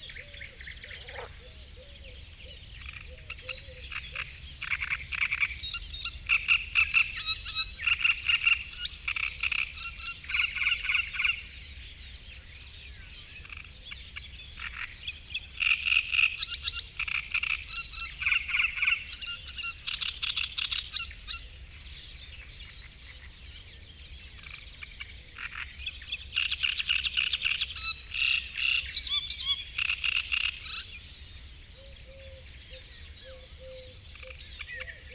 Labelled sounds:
Marsh Frog (Pelophylax ridibundus)
- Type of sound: advertisement call